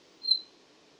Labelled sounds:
Thrush Nightingale (Luscinia luscinia)
- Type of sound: call
- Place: Tähtvere Parish, Tartu maakond, Estonia
- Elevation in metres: 30
- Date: 2020-07-05 22:00